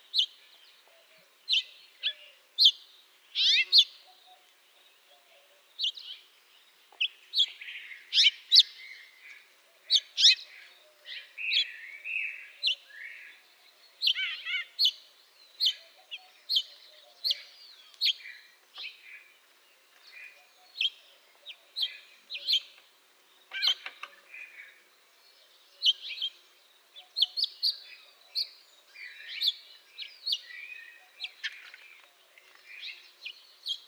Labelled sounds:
Scott's Oriole (Icterus parisorum)
- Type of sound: subsong